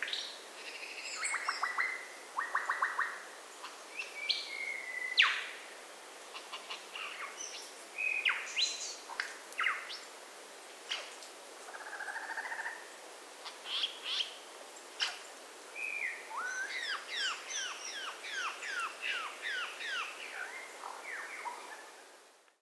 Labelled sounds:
Superb Lyrebird (Menura novaehollandiae)
- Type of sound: song